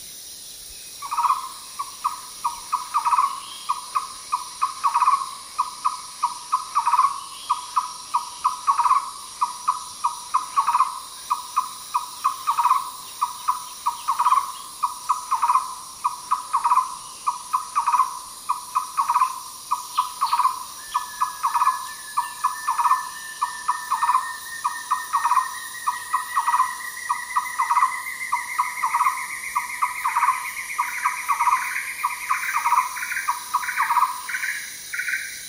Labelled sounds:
Yellow-crowned Barbet (Psilopogon henricii)
- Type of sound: song
- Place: Danum Valley Field Centre, Danum Valley, Sabah, Borneo, Malaysia
- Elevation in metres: 160
- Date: 2015-08-20 12:00